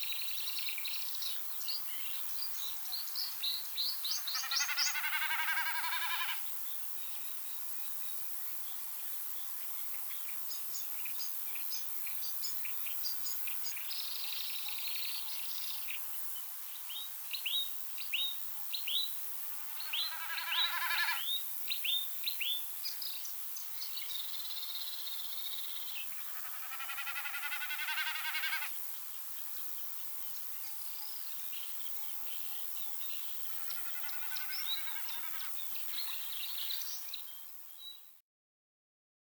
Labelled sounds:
Common Snipe (Gallinago gallinago)